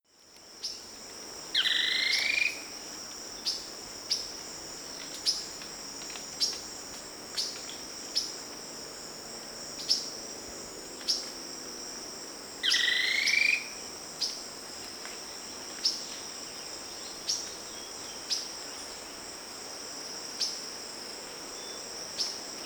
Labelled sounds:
Johannes's Tody-Tyrant (Hemitriccus iohannis)
- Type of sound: song
- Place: Madre de Dios, CICRA-Los Amigos Research Station, Peru
- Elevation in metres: 280
- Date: 2010-08-18 07:00
- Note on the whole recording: canopy of lowland tropical forest; unknown bird calling(the sharp notes) in background; Field Number: JRS 001